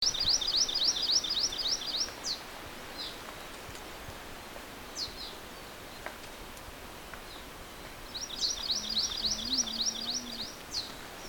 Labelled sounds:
Anianiau (Magumma parva)
- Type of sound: song, song (trill)
- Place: Alaka'i Swamp trail, Kaua'i, Hawaii, United States
- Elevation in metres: 1150
- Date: 2010-06-11 09:00